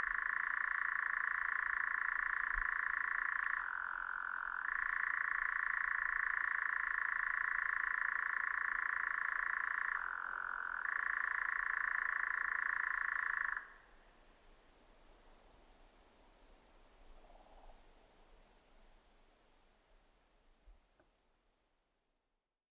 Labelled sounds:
European Nightjar (Caprimulgus europaeus)